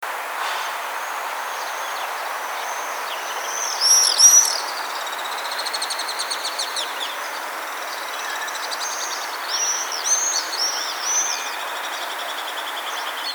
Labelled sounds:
Common Swift (Apus apus)
- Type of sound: call, calls of a flock in flight
- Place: Galata, Istanbul, Turkey
- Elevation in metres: 80
- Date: 2007-04-25